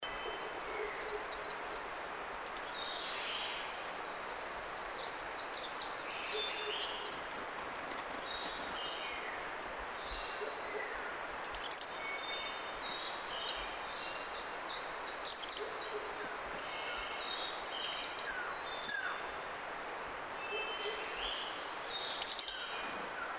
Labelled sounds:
Common Bush Tanager (Chlorospingus flavopectus)
- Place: Corinto, San Pedro Sula, Departamento de Cortés, Honduras
- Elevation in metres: 420
- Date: 2021-05-29 06:00